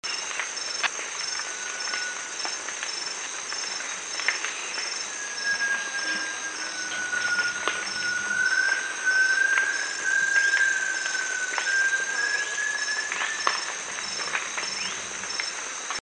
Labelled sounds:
Variegated Tinamou (Crypturellus variegatus)
- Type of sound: song
- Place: Cristalino Jungle Lodge, MT, Brazil
- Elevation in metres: 260
- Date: 2003-04-06 17:38